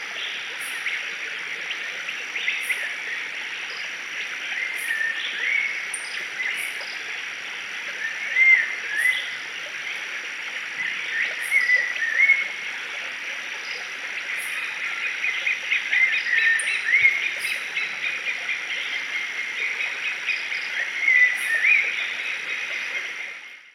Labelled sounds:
Abbott's Babbler (Malacocincla abbotti)
- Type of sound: song